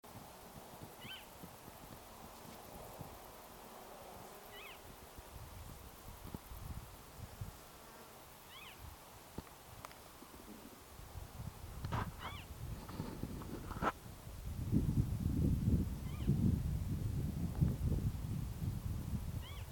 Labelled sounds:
Western Marsh Harrier (Circus aeruginosus)
- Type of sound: call
- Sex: male
- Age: adult
- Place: Strängnäs Municipality, Södermanlands län, Sweden
- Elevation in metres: 20
- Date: 2020-07-13 13:10